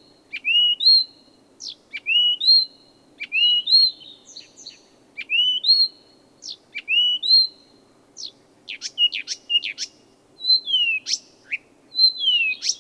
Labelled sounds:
Blyth's Reed Warbler (Acrocephalus dumetorum)